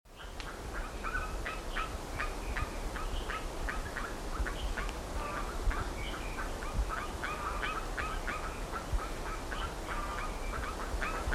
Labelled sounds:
Andean Guan (Penelope montagnii)
- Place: Quebrada San José, Colombia
- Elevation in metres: 2600
- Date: 1998-07-16